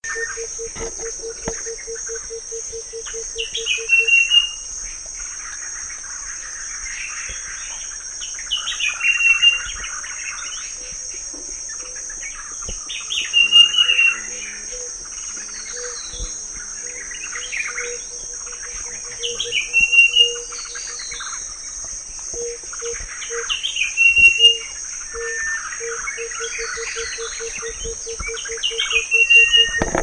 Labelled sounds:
Puvel's Illadopsis (Illadopsis puveli)
- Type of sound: song
- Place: Cape Coast, Cape Coast Metropolitan, Central, Ghana
- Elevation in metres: 50
- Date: 2013-09-11 07:00